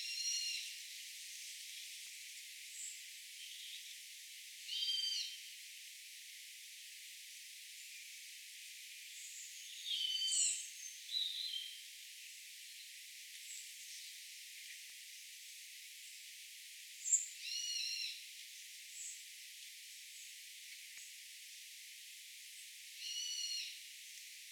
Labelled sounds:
Eurasian Sparrowhawk (Accipiter nisus)
- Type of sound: begging call
- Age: juvenile
- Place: Westbroek, De Bilt, Utrecht, Netherlands
- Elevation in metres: 0
- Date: 2015-10-20 13:30